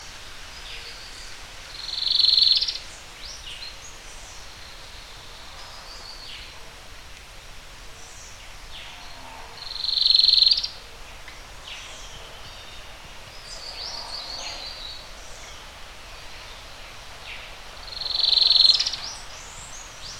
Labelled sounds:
Lesson's Seedeater (Sporophila bouvronides)
- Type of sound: song
- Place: Dry forest W of El Palmar, Bolivar, Venezuela
- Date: 2003-08-05 08:00
- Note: ID certainty 90%. (Archiv. tape 176 side A track 21 seq. A)